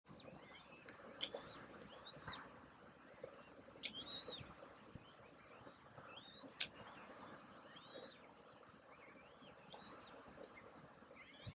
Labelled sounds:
Eurasian Coot (Fulica atra)
- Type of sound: song
- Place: Geschinen, Goms, Wallis, Switzerland
- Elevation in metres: 1300
- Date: 2017-06-13 16:00